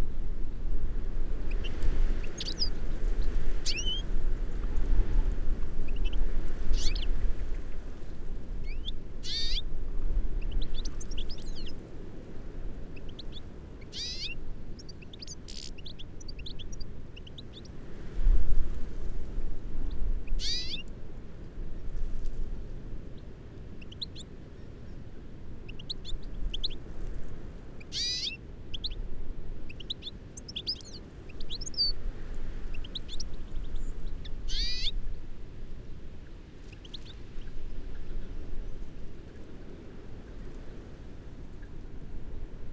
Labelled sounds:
European Goldfinch (Carduelis carduelis)